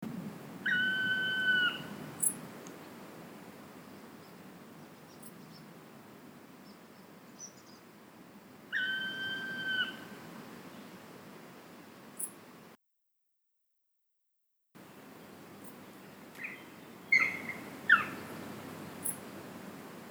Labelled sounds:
Black Woodpecker (Dryocopus martius)
- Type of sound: call
- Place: Augsburg, Siebentischwald, east of past Behringer Hof, Germany
- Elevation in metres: 500
- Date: 2017-07-22 09:30
- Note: "song? & territorral call" -- in mixed forest with low trees and bushes -- sound was trapped (all birds seen:NO!!) ...habi:'TANNE1-GePu1-REWE' ---- ----- i tryed to record sound of moult-time in the wood ...i fastened for that 4 days my recorder at a low young tree. when i was at this place at 22.07.17 morning... nearly the only birds i heard, were juv. Phylloscopus collybita with their adults - and there was strong calm of birds in the forest. -- ....but when my recorder was alone in this habitat we hear quiet a lot of birds --and when in this seldom entered place... were people these days... the birds stopped singing and calling immediately for 1 hour and longer! ....>>> generally noted to moult: "The birds stop singing. Most birds already did, or sing infrequent. ---- Mating, nesting, breeding, feeding, caring. Exhausted. --- Renew worn plumage. --- Moult, fattening up for migration or the coming winter. ----- No need, no energy, no time to sing. Apart from silence, the only new sounds this time of year are those of juveniles and of some birds already returning from up north"